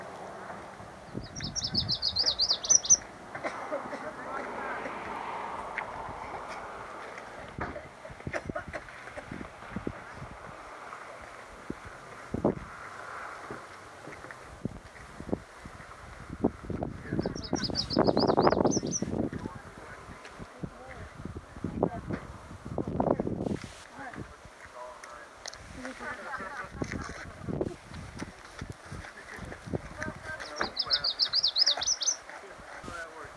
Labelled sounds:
Virginia's Warbler (Leiothlypis virginiae)
- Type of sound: song
- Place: Black Canyon of the Gunnison NP, United States
- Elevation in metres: 1700
- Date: 2019-06-14 15:22
- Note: Natural vocalization of male in brushy habitat at eye level. Different individual than XC493660